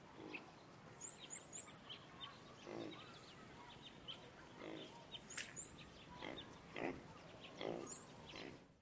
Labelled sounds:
Little Weaver (Ploceus luteolus)
- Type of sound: call
- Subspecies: luteolus
- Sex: male
- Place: Koudougou, Centre-Ouest, Burkina Faso
- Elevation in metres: 300
- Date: 2017-10-24 07:30
- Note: A bird calling from a thorn-tree with a pig attached on it!